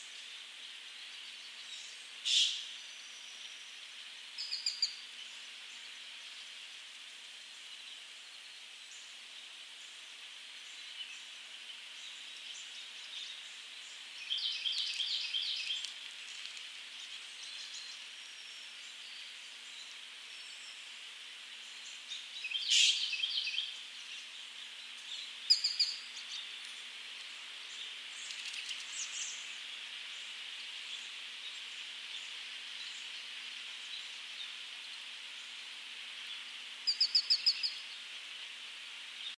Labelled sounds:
Sharp-shinned Hawk (Accipiter striatus)
- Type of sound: call